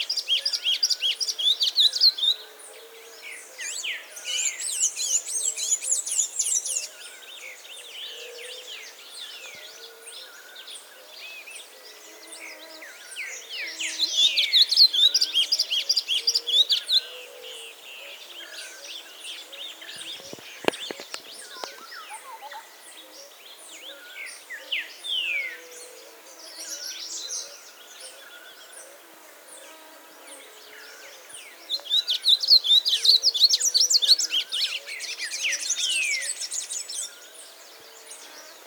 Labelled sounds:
Grey Seedeater (Sporophila intermedia)
- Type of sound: song